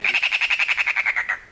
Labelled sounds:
Hispaniolan Lizard Cuckoo (Coccyzus longirostris)
- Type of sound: call
- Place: Francisco Alberto Caamano Parque Nacional, Azua, Dominican Republic
- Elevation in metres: 40
- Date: 2013-10-30 13:02
- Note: Recorded at a range of about 10 meters. We saw the bird well and photographed it. This was in a dry forest, a couple hundred meters east of an open agricultural area, and only a few km north of the Caribbean Sea. The bird was about 3 meters above the ground when it vocalized. Modifications to the file: cropped at both ends. Equipment: Olympus LS-10 digital recorder and a Sennheiser MKE-400 short shotgun microphone